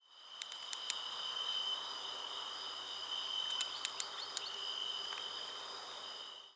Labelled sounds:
Green Sandpiper (Tringa ochropus)
- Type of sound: nocturnal flight call
- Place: Sakhalvasho, Adjara, Georgia
- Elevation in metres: 340
- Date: 2021-08-13 01:01